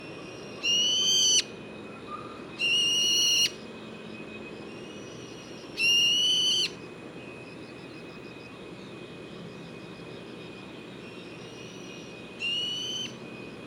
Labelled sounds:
Brown-eared Bulbul (Hypsipetes amaurotis)
- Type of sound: call
- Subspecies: nagamichii
- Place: Orchid Island, Taiwan
- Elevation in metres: 40
- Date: 2020-04-19 06:30